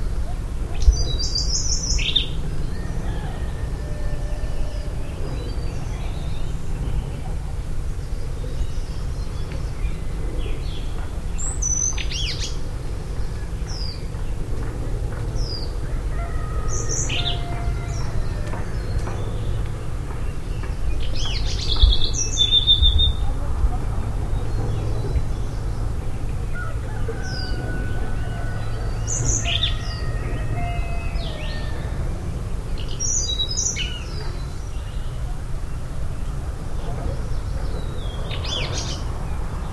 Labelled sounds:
Hill Blue Flycatcher (Cyornis whitei)
- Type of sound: song
- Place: Guangxi province, Yizhou, Beishanzhen, Shizi mountain, China
- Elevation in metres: 280
- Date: 2011-04-14